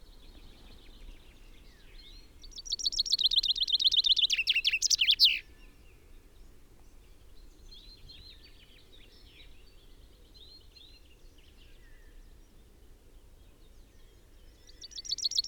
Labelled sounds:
Common Chaffinch (Fringilla coelebs)
- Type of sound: song
- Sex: male
- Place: Ryedale District (near Helperthorpe), North Yorkshire, England, United Kingdom
- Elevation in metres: 80
- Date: 2014-04-27 08:07